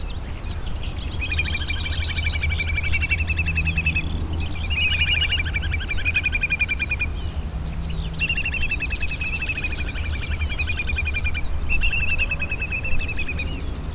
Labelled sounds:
Eurasian Whimbrel (Numenius phaeopus)
- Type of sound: call, flight call
- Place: Busör, Halland County, Sweden
- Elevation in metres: 10
- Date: 2019-04-30 06:30
- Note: A group of about 20 birds calling before and while flying